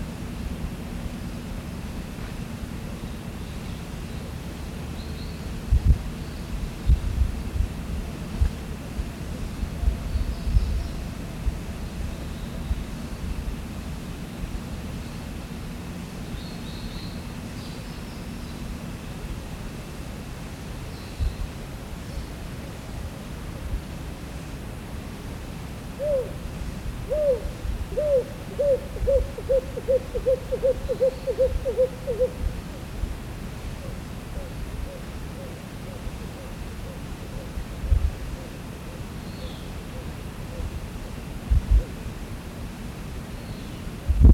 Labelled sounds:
Kosrae Fruit Dove (Ptilinopus hernsheimi)
- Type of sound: song